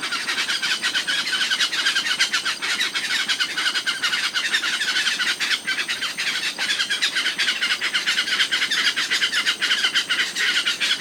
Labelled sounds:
Roviana Rail (Hypotaenidia rovianae)
- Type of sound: song